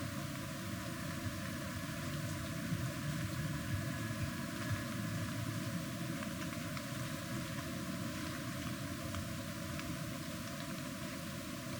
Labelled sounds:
Common Blackbird (Turdus merula)